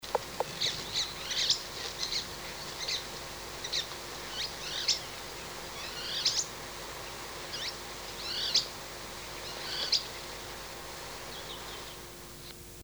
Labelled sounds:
Baird's Flycatcher (Myiodynastes bairdii)
- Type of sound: call, dawn song
- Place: Piura: Naupés, Peru
- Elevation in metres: 250
- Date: 1983-08-29
- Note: While feeding young